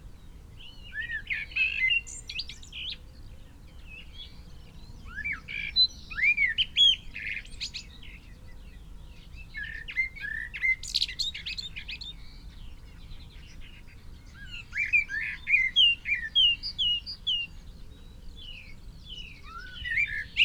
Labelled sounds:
Common Blackbird (Turdus merula)